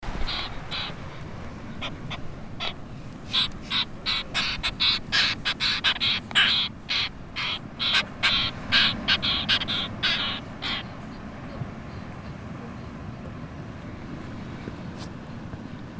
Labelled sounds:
Wilson's Storm Petrel (Oceanites oceanicus)
- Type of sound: call
- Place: Cape Shirreff, Antarctica
- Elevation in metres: 0
- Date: 2011-01-08 23:00
- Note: Birds heard chattering in dirt/rock crevice near camp. Same pair as previous recording